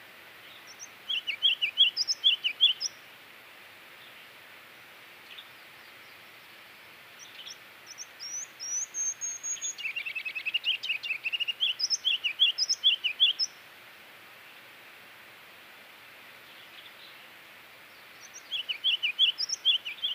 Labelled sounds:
Ruby-crowned Kinglet (Corthylio calendula)
- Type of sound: song